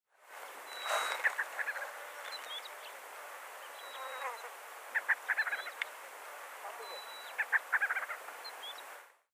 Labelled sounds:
Crowned Sandgrouse (Pterocles coronatus)
- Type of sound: flight call
- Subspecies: atratus
- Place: Barr al Hikman, Oman
- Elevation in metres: 0
- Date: 2012-12-12 10:00